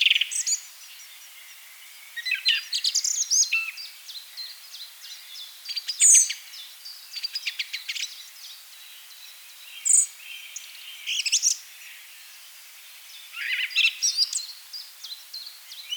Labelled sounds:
Song Thrush (Turdus philomelos)
- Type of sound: song